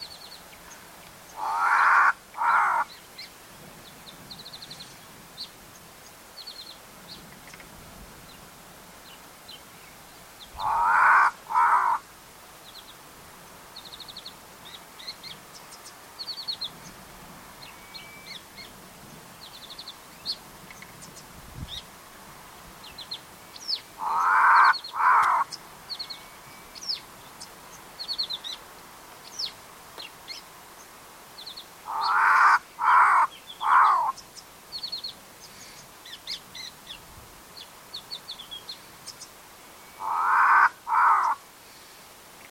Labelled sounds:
Cape Crow (Corvus capensis)
- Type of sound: call
- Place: Aberdeen Plain, Western District, Eastern Cape, South Africa
- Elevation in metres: 900
- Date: 2018-02-09 10:00